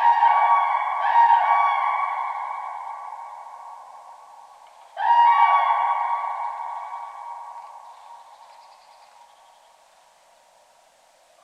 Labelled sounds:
Common Crane (Grus grus)